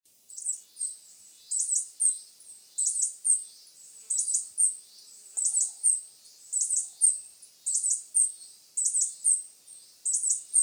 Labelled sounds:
Great-billed Hermit (Phaethornis malaris)
- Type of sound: song
- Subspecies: margarettae
- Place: Estação Ecológica de Murici, Murici, Alagoas, Brazil
- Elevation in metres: 540
- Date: 2007-12-09 8:30
- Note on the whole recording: DCB 599-1